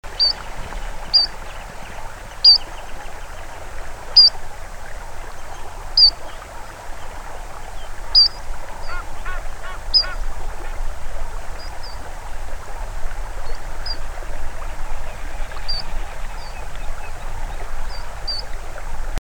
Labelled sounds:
Three-banded Plover (Charadrius tricollaris)
- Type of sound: alarm call
- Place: Monte Christo, Joe's place, Namibia
- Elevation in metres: 1400
- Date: 2013-11-02 07:09
- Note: Two pairs around a single mud strip in a pond, a second bird audible in the background